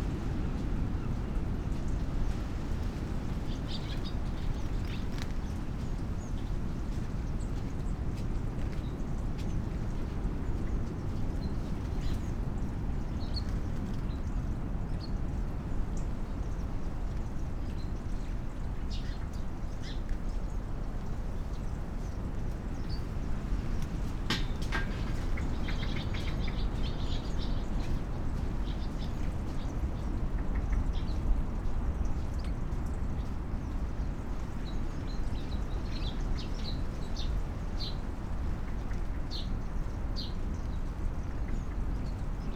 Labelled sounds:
Eurasian Tree Sparrow (Passer montanus)